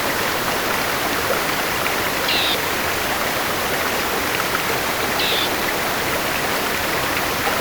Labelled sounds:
Dartford Warbler (Curruca undata)
- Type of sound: call
- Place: Estaca de Bares, A Coruña, Galicia, Spain
- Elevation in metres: 30
- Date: 2020-10-12 18:30
- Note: Zona con cobertura espesa de helechos y otros arbustos en las inmediaciones del cabo